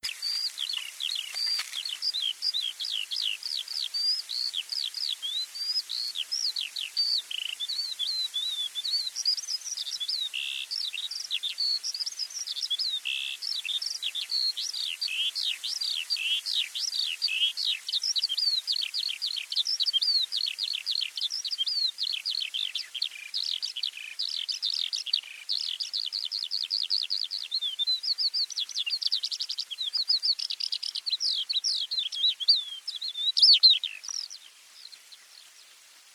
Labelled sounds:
Eurasian Skylark (Alauda arvensis)
- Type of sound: Flight song
- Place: Muniesa, Teruel, Aragon, Spain
- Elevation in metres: 836
- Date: 2009-05-27 20:40